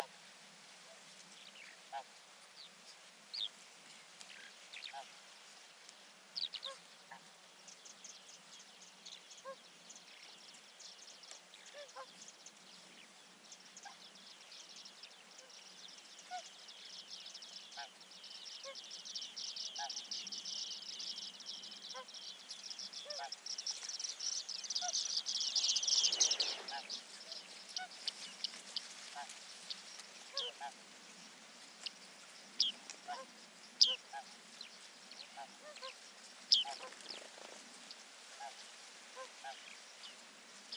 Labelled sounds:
Bearded Reedling (Panurus biarmicus)
- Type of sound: flight call
- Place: Tacumshane, Wexford, County Wexford, Ireland
- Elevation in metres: 0
- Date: 2022-10-08 09:30